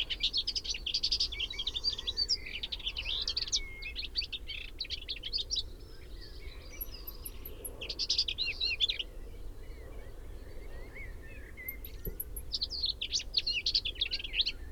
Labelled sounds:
Lesser Whitethroat (Curruca curruca)
- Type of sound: song